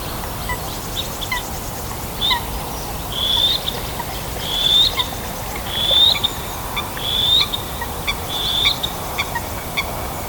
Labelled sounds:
Black-necked Grebe (Podiceps nigricollis)
- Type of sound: call
- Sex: male
- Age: adult
- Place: Soto de las Juntas (near Rivas-Vaciamadrid), Madrid, Comunidad de Madrid, Spain
- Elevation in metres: 550
- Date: 2021-03-07 08:00